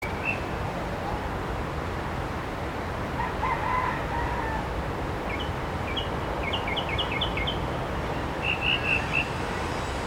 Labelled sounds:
Red Junglefowl (Gallus gallus)
- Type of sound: song
- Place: Santiago De Los Caballeros, Santiago, Dominican Republic
- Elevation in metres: 150
- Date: 2015-01-28 11:00